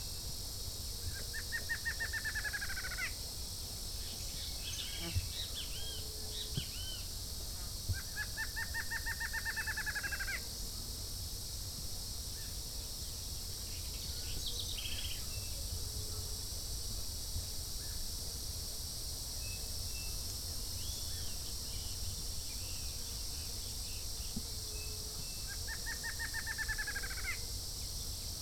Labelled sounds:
Chestnut-backed Antshrike (Thamnophilus palliatus)
- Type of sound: song
- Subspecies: vestitus
- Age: adult
- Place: Rio João Mendes, Niterói, Rio de Janeiro, Brazil
- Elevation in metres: 0
- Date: 2020-02-10 07:15